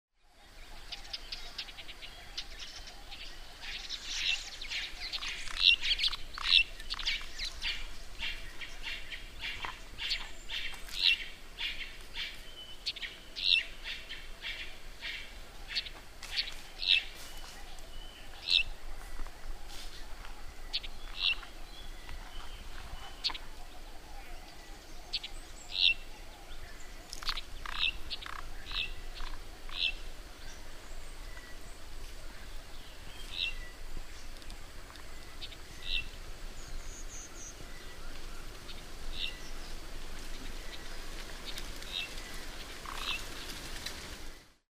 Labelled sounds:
Senegal Batis (Batis senegalensis)